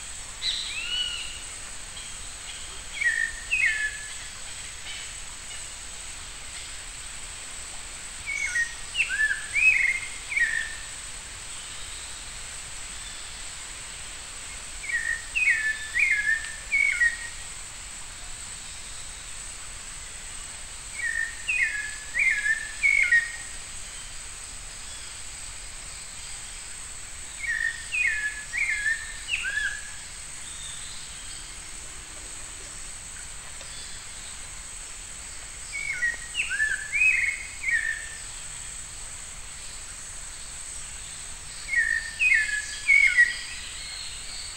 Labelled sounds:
Spectacled Thrush (Turdus nudigenis)
- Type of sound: song